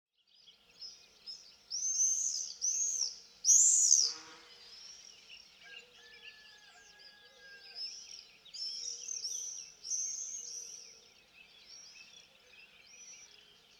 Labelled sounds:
Common Swift (Apus apus)
- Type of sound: flight call
- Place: Cordes-sur-Ciel, Tarn, Occitanie, France
- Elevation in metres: 280
- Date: 2022-07-09 06:00
- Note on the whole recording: High-pass filtered. ls-5 + stereo esm aom5024